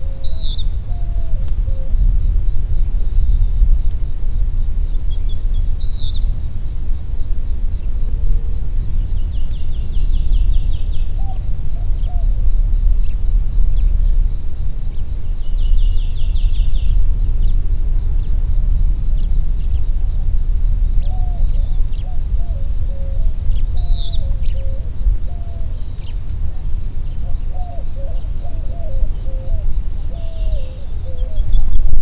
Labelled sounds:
Western Wood Pewee (Contopus sordidulus)
- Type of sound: song